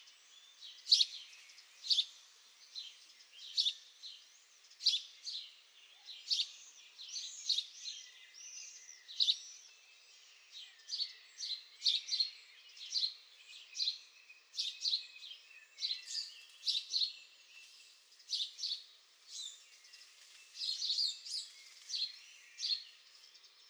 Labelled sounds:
House Sparrow (Passer domesticus)
- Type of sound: song
- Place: Arrondissement de Rouen (near Rives-en-Seine), Seine-Maritime, Normandie, France
- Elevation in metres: 10
- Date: 2022-05-20 21:25
- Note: Tascam DR05X and Dodtronic parabole